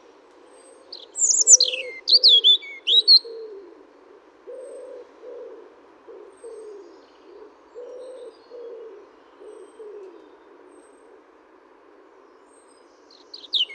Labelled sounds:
European Robin (Erithacus rubecula)
- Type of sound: song